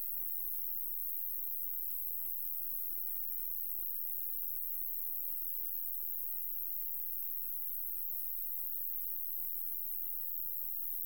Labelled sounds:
Nathusius's Pipistrelle (Pipistrellus nathusii)
- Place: Hallau, Unterklettgau, Schaffhausen, Switzerland
- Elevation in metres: 420
- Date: 2023-09-07 22:10